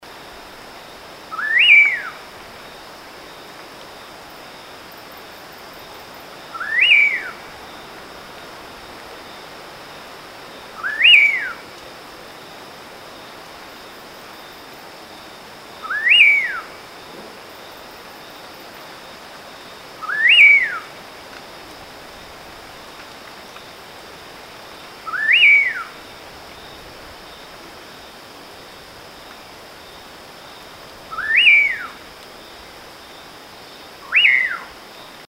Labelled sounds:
Pauraque (Nyctidromus albicollis)
- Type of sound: song
- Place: Las Heliconias Lodge, Volcan Tenorio, Alajuela, Costa Rica
- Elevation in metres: 550
- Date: 2014-01-12 05:30